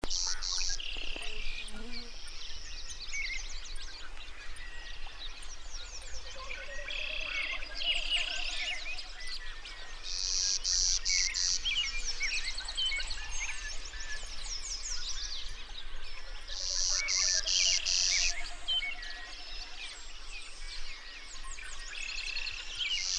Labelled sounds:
Clay-colored Sparrow (Spizella pallida)
- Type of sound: call, song
- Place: 3 km south of Fishing Lake, SK, Canada
- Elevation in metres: 3
- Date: 2013-05-28 05:04